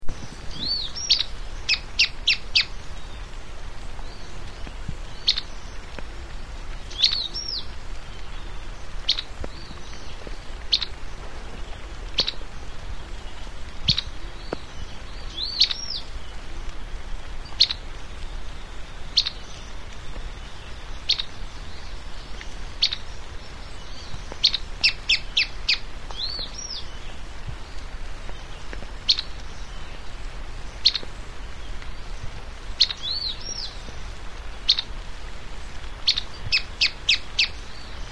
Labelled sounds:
White-throated Tyrannulet (Mecocerculus leucophrys)
- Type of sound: song
- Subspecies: leucophrys
- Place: Cotapata Trail (behind the petrol station), La Paz 2950 -, Bolivia
- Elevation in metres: 3150
- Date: 1993-11-09 6:00